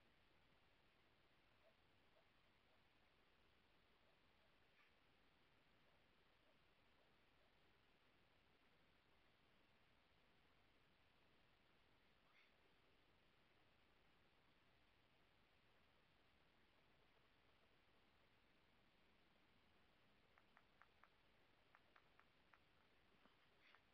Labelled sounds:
Eurasian Eagle-Owl (Bubo bubo)